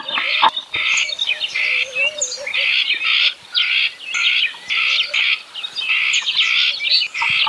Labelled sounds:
Common Whitethroat (Curruca communis)
- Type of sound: alarm call
- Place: Klerksdorp, Southern DC, North West, South Africa
- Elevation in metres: 1400
- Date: 2019-02-16 06:30
- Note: Contact/alarm call of Common Whitethroat